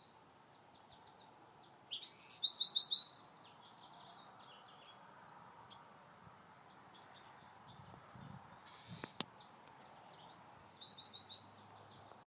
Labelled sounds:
Bewick's Wren (Thryomanes bewickii)
- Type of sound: song